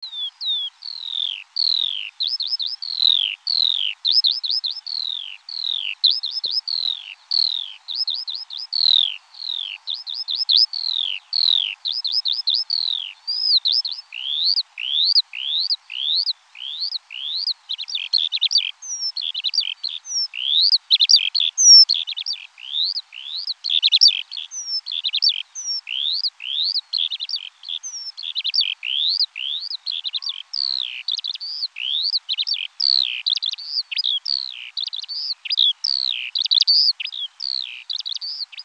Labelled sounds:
Eurasian Skylark (Alauda arvensis)
- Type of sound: song
- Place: Cévennes National Park (near Vebron), Lozère, Languedoc-Roussillon, France
- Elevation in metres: 1100
- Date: 1992-07-14 09:00